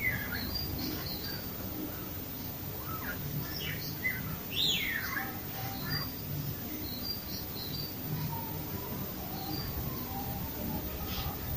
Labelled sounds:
Satin Bowerbird (Ptilonorhynchus violaceus)
- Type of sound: song